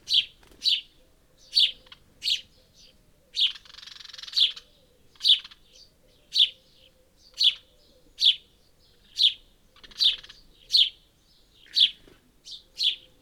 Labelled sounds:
Eurasian Tree Sparrow (Passer montanus)
- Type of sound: call
- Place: Ryedale District (near Helperthorpe), North Yorkshire, England, United Kingdom
- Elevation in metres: 80
- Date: 2014-07-13 07:18